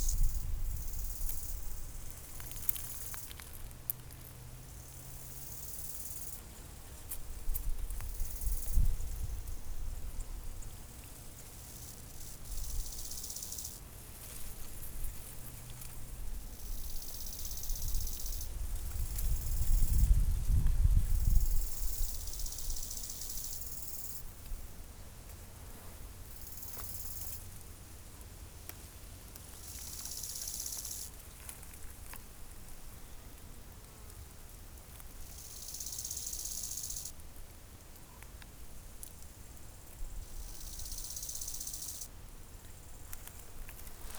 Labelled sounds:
Chorthippus biguttulus
- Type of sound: calling song